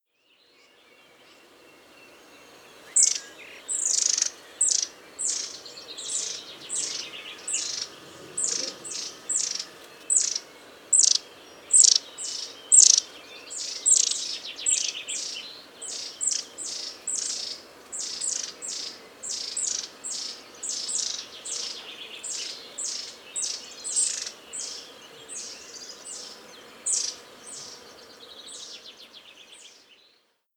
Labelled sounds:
Long-tailed Tit (Aegithalos caudatus)
- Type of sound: call
- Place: Avesa, Verona, Veneto, Italy
- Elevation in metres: 100
- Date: 2012-04-29 17:00